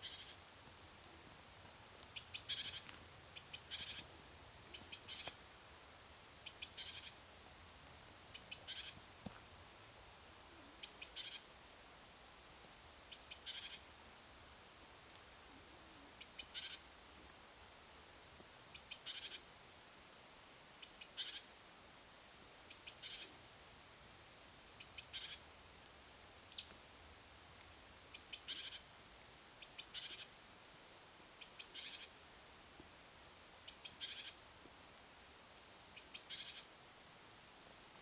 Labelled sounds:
Great Tit (Parus major)
- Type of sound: song